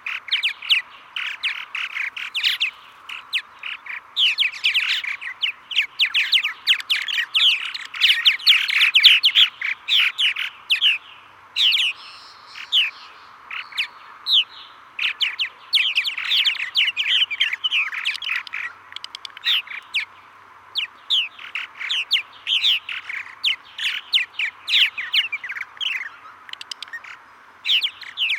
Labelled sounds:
Purple Martin (Progne subis)